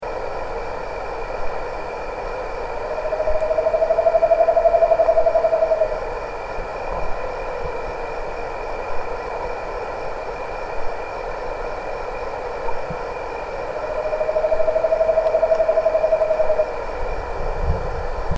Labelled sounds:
Long-tufted Screech Owl (Megascops sanctaecatarinae)
- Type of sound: song
- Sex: male
- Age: adult
- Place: Alrededores Paso Centurión, Cerro Largo, Uruguay
- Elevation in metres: 70
- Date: 2013-10-18 22:30
- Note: BLL386-23. Invitado por Adrián Azpiroz (identificación como experto in situ). Mi agradecimiento